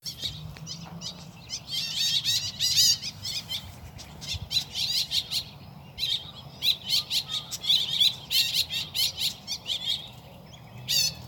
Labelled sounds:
White-breasted Woodswallow (Artamus leucorynchus)
- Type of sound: alarm call, call, flight call
- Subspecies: leucopygialis
- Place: Charles Darwin University, Darwin Municipality, Northern Territory, Australia
- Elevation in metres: 10
- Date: 2021-05-04 18:38